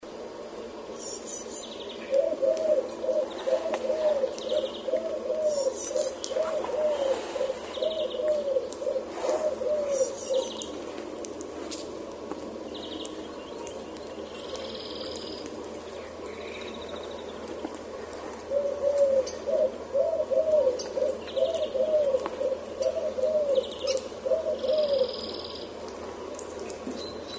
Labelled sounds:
Eurasian Collared Dove (Streptopelia decaocto)
- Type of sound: call
- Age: adult
- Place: Sassari, Provincia di Sassari, Sardegna, Italy
- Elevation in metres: 60
- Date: 2023-04-02 09:30